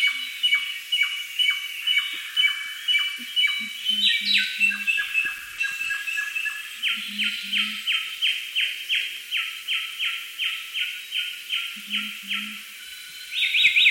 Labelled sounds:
Bare-throated Whistler (Pachycephala nudigula)
- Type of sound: song